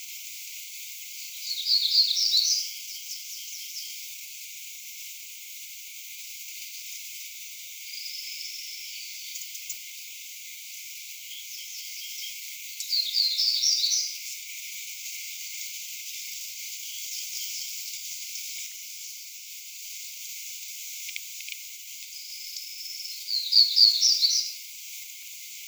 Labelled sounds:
Black-throated Grey Warbler (Setophaga nigrescens)
- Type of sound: song
- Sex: male
- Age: adult
- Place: New River Area of Critical Environmental Concern, Fourmile, Coos County, Oregon, United States
- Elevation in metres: 10
- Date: 2021-05-31 11:09